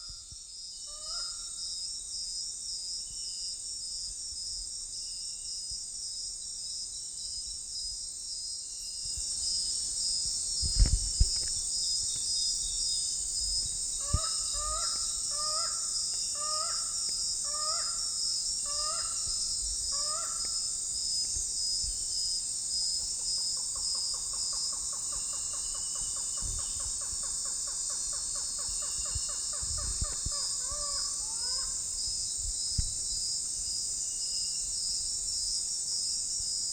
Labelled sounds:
Slaty-backed Forest Falcon (Micrastur mirandollei)